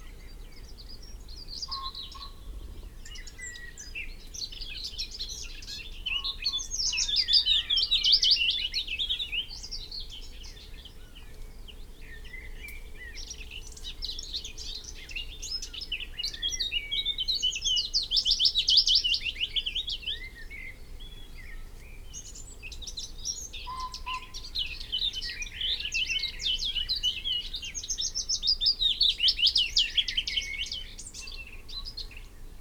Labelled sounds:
Willow Warbler (Phylloscopus trochilus)
- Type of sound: song